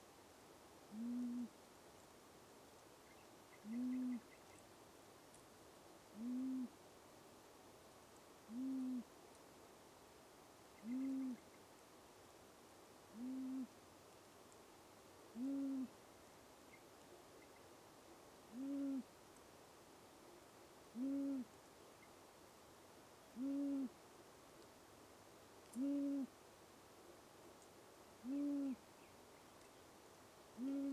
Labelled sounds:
Long-eared Owl (Asio otus)
- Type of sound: call